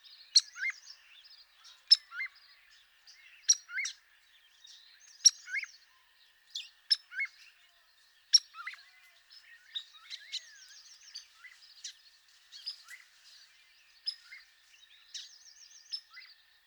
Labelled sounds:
Groove-billed Ani (Crotophaga sulcirostris)
- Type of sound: call, song
- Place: Oaxaca, San Augustin Etla, terreno de Golf, Mexico
- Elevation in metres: 1700
- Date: 2020-05-23 09:30